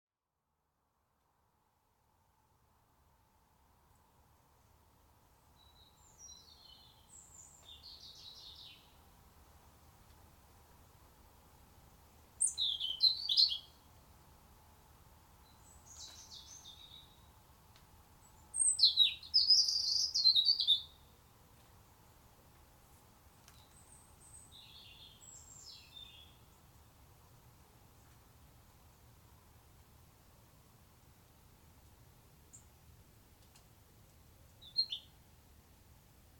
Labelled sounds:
European Robin (Erithacus rubecula)
- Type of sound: call, song
- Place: Villa Mattoni, TE, Italy
- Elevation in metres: 260
- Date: 2021-11-11 04:00
- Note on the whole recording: Singing in the dark in my small garden, another bird more distant